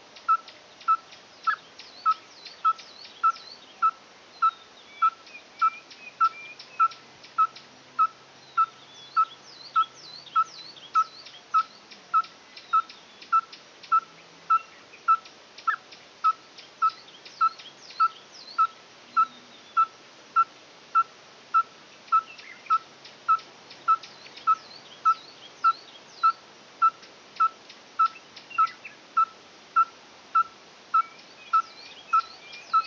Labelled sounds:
Yellow-fronted Tinkerbird (Pogoniulus chrysoconus)